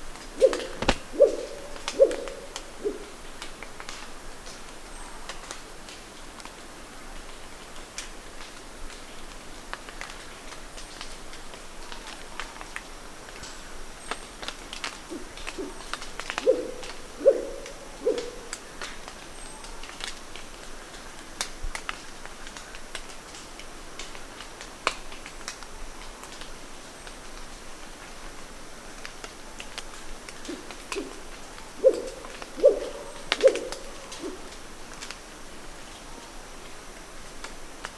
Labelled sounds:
Mottled Owl (Strix virgata)
- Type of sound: song